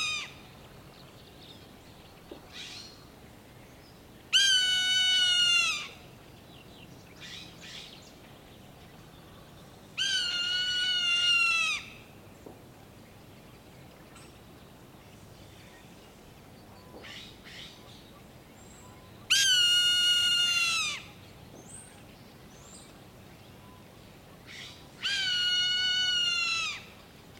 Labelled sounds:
Swainson's Hawk (Buteo swainsoni)
- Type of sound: call